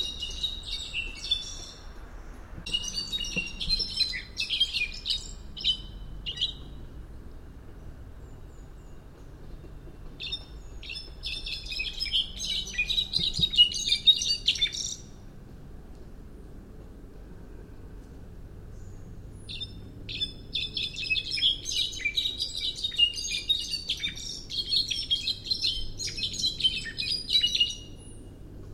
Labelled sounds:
Brown-backed Solitaire (Myadestes occidentalis)
- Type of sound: song